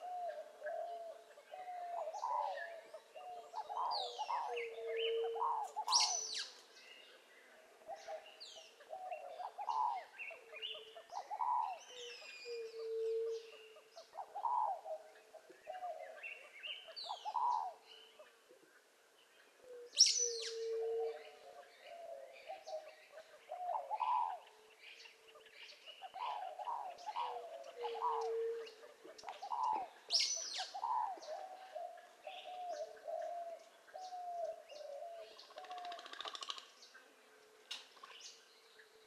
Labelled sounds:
Inca Dove (Columbina inca)